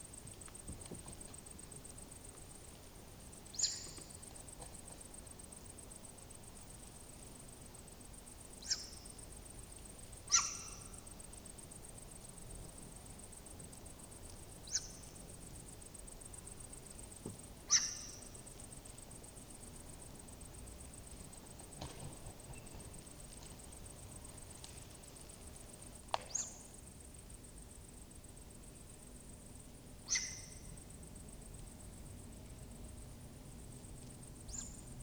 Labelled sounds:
Ural Owl (Strix uralensis)